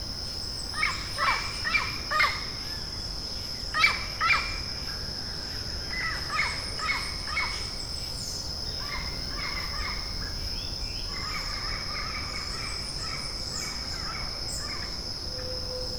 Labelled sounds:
Turquoise-fronted Amazon (Amazona aestiva)
- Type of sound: flight call
- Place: Puerto Iguazú, Misiones, Argentina
- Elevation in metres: 160
- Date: 2022-12-08 05:57